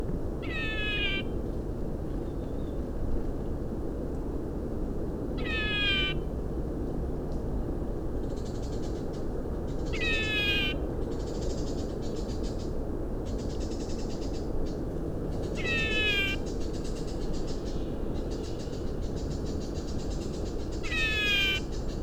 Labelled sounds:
Rose-throated Tanager (Piranga roseogularis)
- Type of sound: alarm call
- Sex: male
- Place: Chemuyil predio el venado Tulum, Quintana Roo, Mexico
- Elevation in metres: 10
- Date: 2018-12-07 09:00